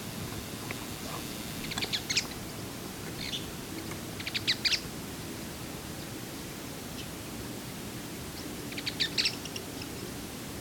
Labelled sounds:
Necklaced Spinetail (Synallaxis stictothorax)